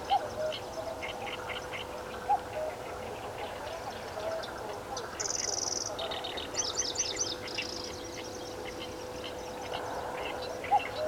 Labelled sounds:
Pallas's Grasshopper Warbler (Helopsaltes certhiola)
- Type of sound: song